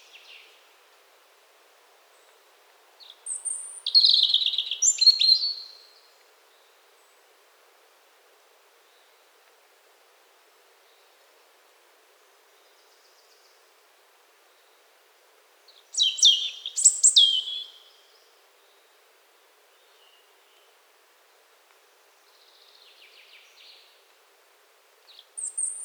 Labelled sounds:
European Robin (Erithacus rubecula)
- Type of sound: song